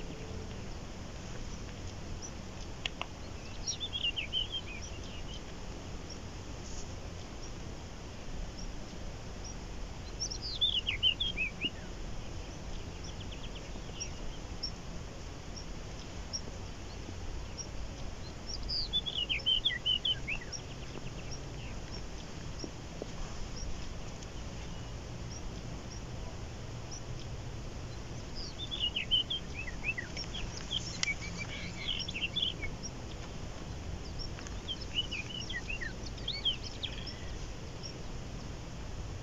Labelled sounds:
Common Rock Thrush (Monticola saxatilis)
- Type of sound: song